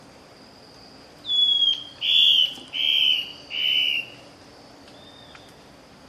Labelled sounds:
Black-spotted Bare-eye (Phlegopsis nigromaculata)
- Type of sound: song
- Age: adult
- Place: Trilha do rio - Flona de Carajás - Parauapebas, Pará, Brazil
- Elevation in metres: 150
- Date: 2023-09-07 7:43
- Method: in the hand